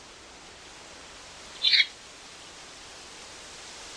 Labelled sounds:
Common Snipe (Gallinago gallinago)
- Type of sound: alarm call
- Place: Pléhédel, Côtes-d'Armor, Bretagne, France
- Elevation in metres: 90
- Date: 2020-09-18 11:00
- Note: Call when it takes off